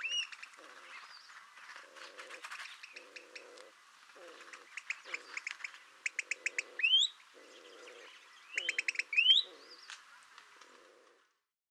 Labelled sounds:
Groundscraper Thrush (Turdus litsitsirupa)
- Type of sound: call